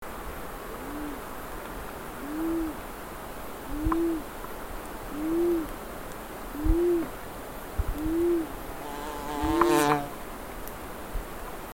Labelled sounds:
Band-tailed Pigeon (Patagioenas fasciata)
- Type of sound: song
- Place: Cerros del Sira, Peru
- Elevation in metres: 2200
- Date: 2010-08-15 16:05